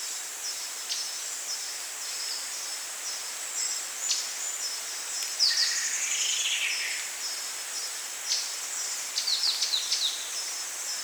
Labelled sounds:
Orange-bellied Antwren (Terenura sicki)
- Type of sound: call